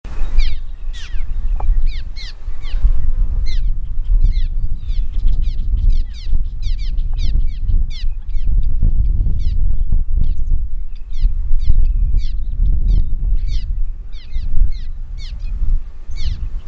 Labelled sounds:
American Cliff Swallow (Petrochelidon pyrrhonota)
- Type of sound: call
- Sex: female, male
- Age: adult
- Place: Roll, Yuma County, Arizona, United States
- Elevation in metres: 100
- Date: 2020-04-18 12:00
- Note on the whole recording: Very remote arid desert with low elevation. Agriculture fields with water canals throughout a large area. Swallows were coming in low over canal for a drink and flying right over me fairly low